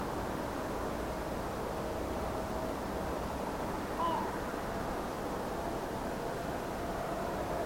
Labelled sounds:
Eurasian Bittern (Botaurus stellaris)
- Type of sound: nocturnal flight call
- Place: Mouroux, Seine-et-Marne, Île-de-France, France
- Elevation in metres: 140
- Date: 2023-03-22 02:00